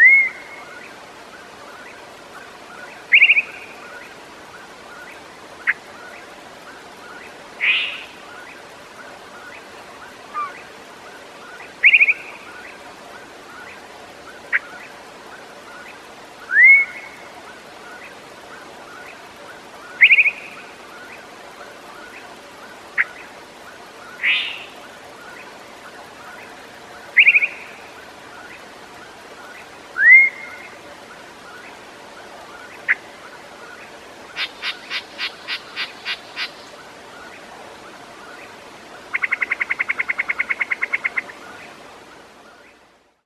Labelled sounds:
Yellow-breasted Chat (Icteria virens)
- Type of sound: song